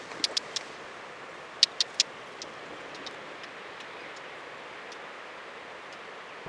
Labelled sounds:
Northern Wheatear (Oenanthe oenanthe)
- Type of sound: call, flight call
- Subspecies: leucorhoa
- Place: Île-de-Sein, Finistère, Bretagne, France
- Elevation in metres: 0
- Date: 2021-10-01 09:00